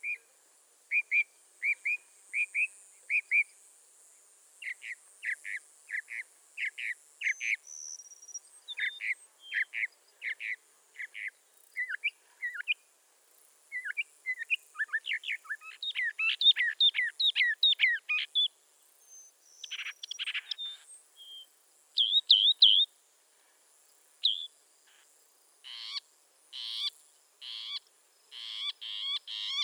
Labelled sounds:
Northern Mockingbird (Mimus polyglottos)
- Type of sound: song